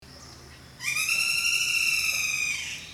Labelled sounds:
Black-rumped Flameback (Dinopium benghalense)
- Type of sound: call
- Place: Nilambur, Malappuram, Kerala, India
- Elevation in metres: 30
- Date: 2014-12-13 10:30